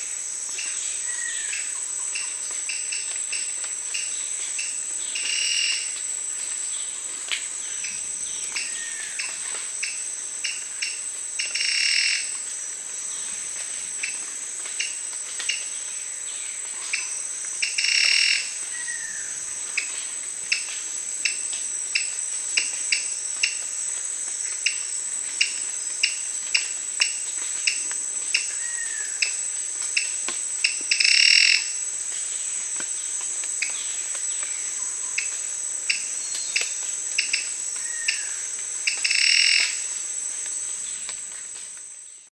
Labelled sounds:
Helmeted Pygmy Tyrant (Lophotriccus galeatus)